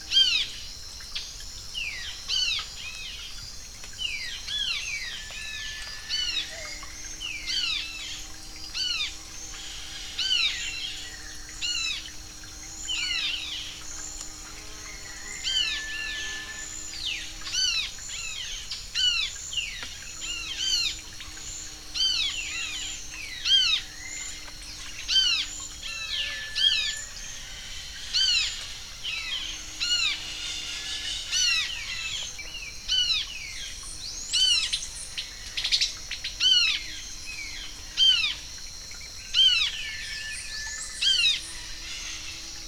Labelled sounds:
Amazonian Streaked Antwren (Myrmotherula multostriata)
- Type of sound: call